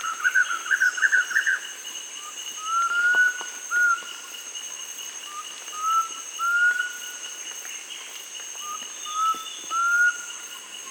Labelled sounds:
Black Cuckoo (Cuculus clamosus)
- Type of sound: song